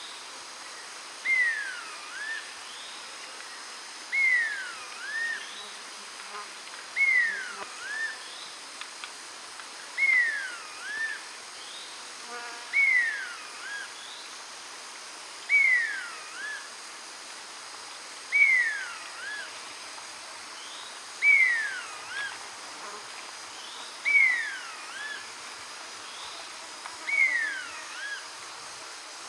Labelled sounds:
Dusky-tailed Flatbill (Ramphotrigon fuscicauda)
- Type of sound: call